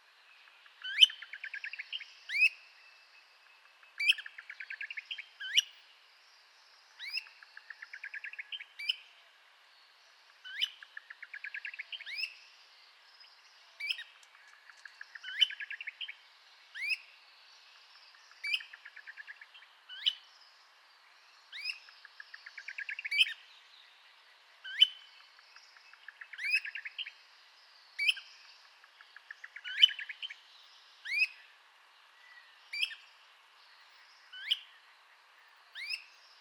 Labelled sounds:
Nutting's Flycatcher (Myiarchus nuttingi)
- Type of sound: dawn song